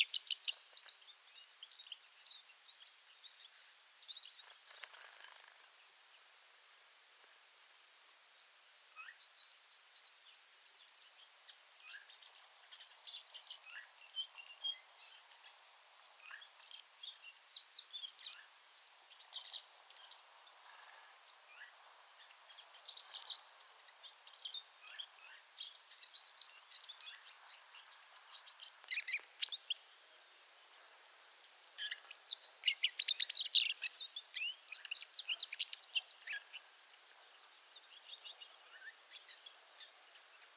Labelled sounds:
Lawrence's Goldfinch (Spinus lawrencei)